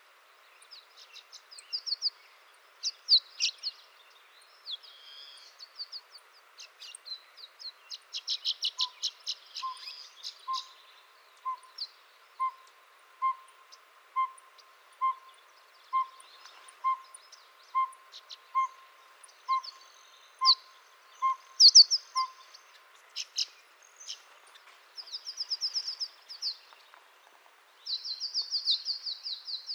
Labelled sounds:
Violet-green Swallow (Tachycineta thalassina)
- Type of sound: flight call